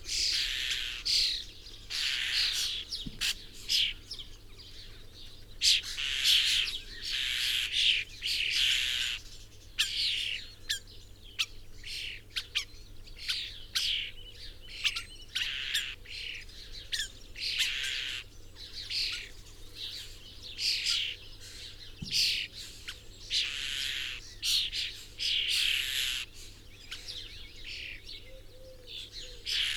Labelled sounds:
Common Starling (Sturnus vulgaris)
- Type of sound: call